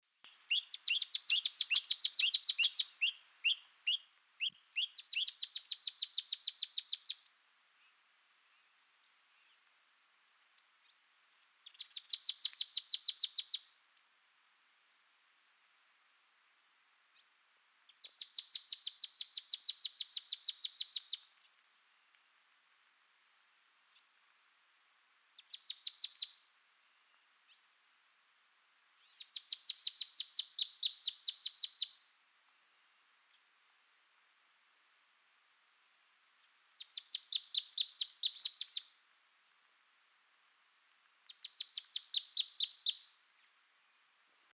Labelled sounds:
Chaco Earthcreeper (Tarphonomus certhioides)
- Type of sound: birds present
- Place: 3km southeast of Palomitas, Salta 900 song, Argentina
- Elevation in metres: 2